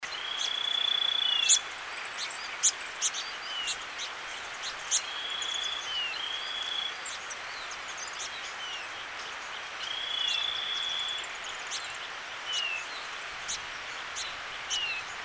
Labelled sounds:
Chestnut-throated Apalis (Apalis porphyrolaema)
- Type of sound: song
- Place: Kirinyaga County, Kenya
- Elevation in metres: 2100
- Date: 2018-11-14 15:01